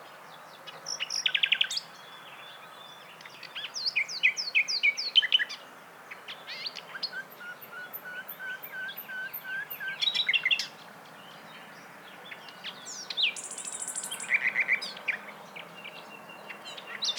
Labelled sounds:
Common Nightingale (Luscinia megarhynchos)
- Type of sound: song